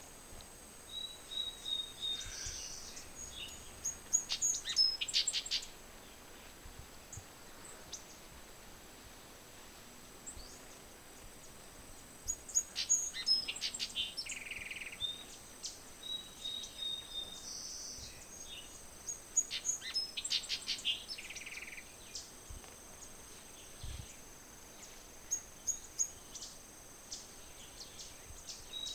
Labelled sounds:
Song Sparrow (Melospiza melodia)
- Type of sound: song